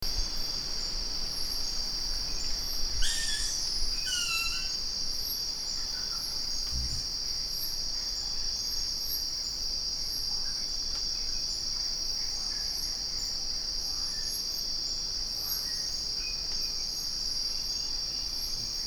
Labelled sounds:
Fearful Owl (Asio solomonensis)
- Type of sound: begging call, fully fledged immature
- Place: Isabel Island - 500m sw of Tiratonga village, Solomon Islands
- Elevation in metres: 550
- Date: 2015-09-25 18:44